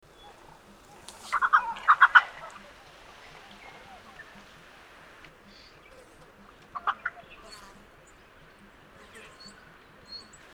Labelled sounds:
Bare-faced Go-away-bird (Crinifer personatus)
- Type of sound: call
- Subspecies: personatus
- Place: Yabello - Konso Road, 5 km west of Yabello, Ethiopia
- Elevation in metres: 1900
- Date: 2015-01-07 10:10
- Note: calls from one of three birds moving in tall juniper trees at the edge of dense juniper woodland and a small riparian corridor